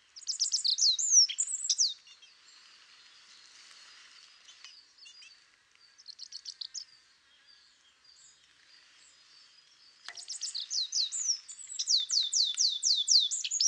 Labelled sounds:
Olive-backed Pipit (Anthus hodgsoni)